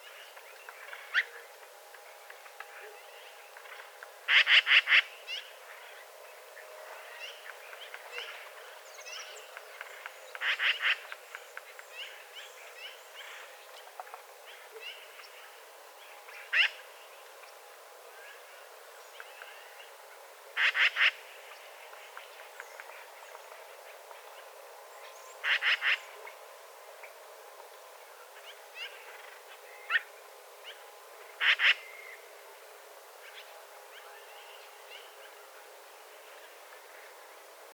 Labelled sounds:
Yellow-billed Magpie (Pica nuttalli)
- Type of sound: call